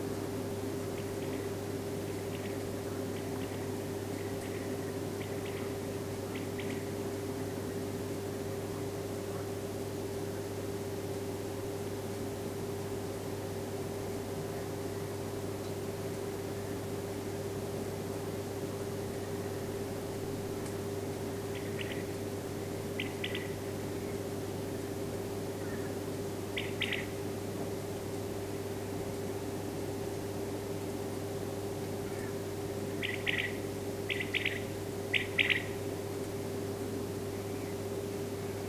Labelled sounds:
Common Quail (Coturnix coturnix)
- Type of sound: nocturnal flight call
- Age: adult
- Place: La Roche-sur-Yon, Vendée, Pays de la Loire, France
- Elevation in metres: 60
- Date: 2020-06-23 02:45
- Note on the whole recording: High pass filter 200 Hz Two types of call : bird passing just over the micro